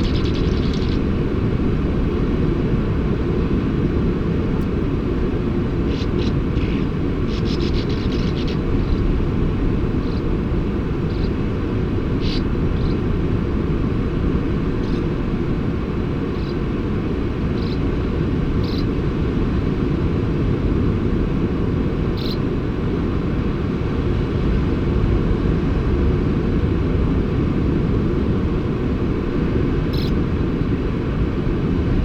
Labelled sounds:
Sand Martin (Riparia riparia)